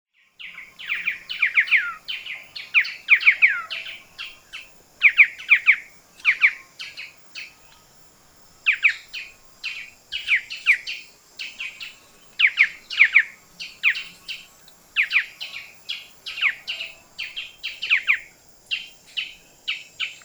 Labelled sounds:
Coraya Wren (Pheugopedius coraya)
- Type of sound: call
- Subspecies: griseipectus
- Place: Wildsumaco, 5km NW Guagua Sumaco, Napo, Ecuador
- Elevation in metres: 1450
- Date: 2011-02-19 10:45
- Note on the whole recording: From a pair in bamboo